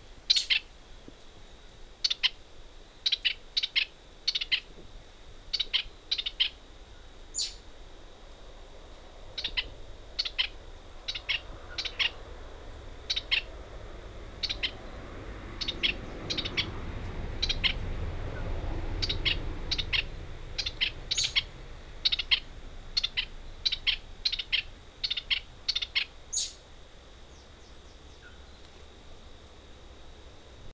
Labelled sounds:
Rufous-capped Spinetail (Synallaxis ruficapilla)